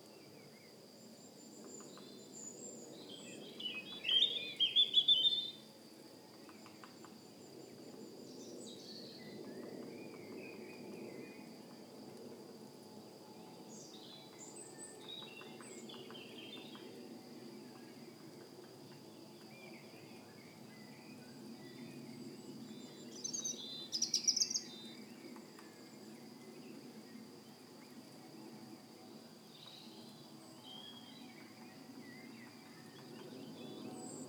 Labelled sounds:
European Robin (Erithacus rubecula)
- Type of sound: song